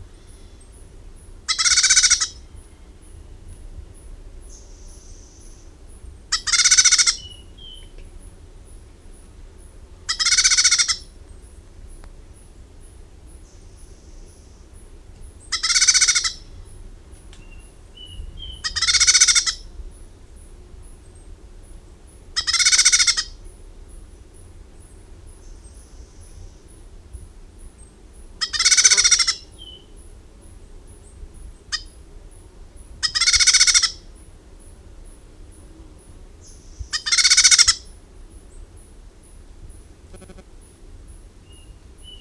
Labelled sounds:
Grass-green Tanager (Chlorornis riefferii)
- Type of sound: song